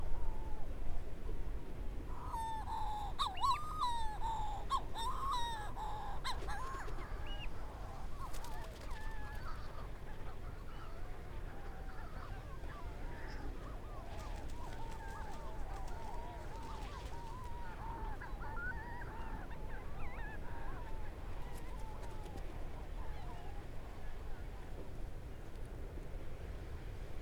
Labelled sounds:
Manx Shearwater (Puffinus puffinus)
- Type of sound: call, flight call
- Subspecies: puffinus
- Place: Marloes and St. Brides, Pembrokeshire, Wales, United Kingdom
- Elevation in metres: 20
- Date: 2016-05-17 23:00
- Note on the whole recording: Storm petrel calls ... not filtered ... parabolic ... windy